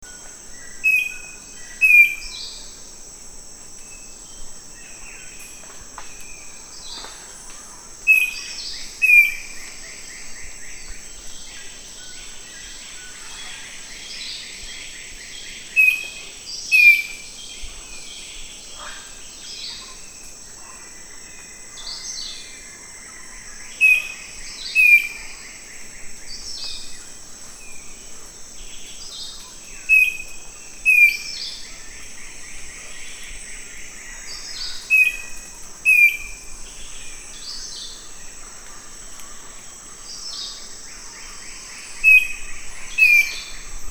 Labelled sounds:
Chestnut-backed Antbird (Poliocrania exsul)
- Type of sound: song
- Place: Barrigones, Provincia de Puntarenas, Costa Rica
- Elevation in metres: 40
- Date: 2016-01-08 07:30